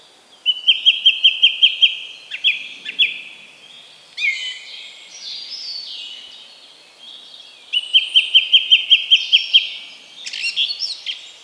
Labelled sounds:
Song Thrush (Turdus philomelos)
- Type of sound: aberrant, song
- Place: Speulderbos, Putten, Gelderland, Netherlands
- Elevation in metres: 60
- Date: 2022-05-05 08:40
- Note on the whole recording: Odd song variant